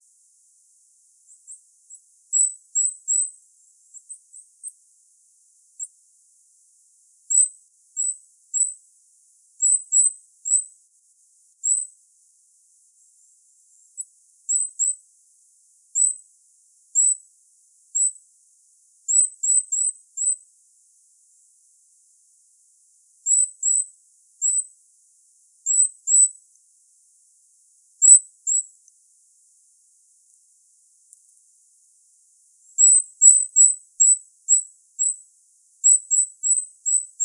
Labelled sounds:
Goldcrest (Regulus regulus)
- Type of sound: call
- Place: Augsburg, Siebentischwald, east Siebenbrunner Quellflur, Germany
- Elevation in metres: 500
- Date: 2014-11-01 08:30